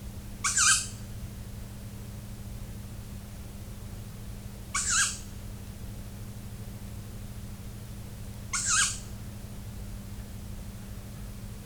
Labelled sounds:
Tawny Owl (Strix aluco)
- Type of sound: begging call